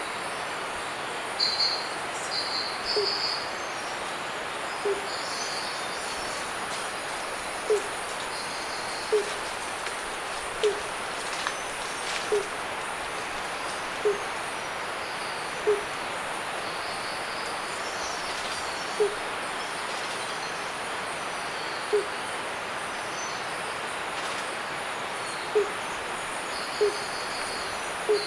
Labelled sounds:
Short-legged Ground Roller (Brachypteracias leptosomus)
- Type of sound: song